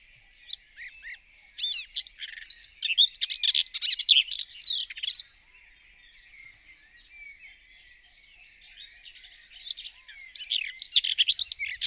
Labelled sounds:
Common Whitethroat (Curruca communis)